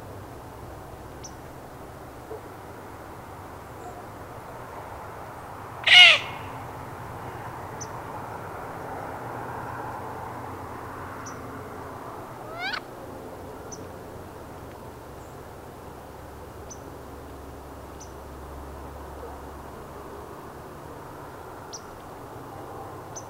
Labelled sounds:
Wood Duck (Aix sponsa)
- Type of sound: call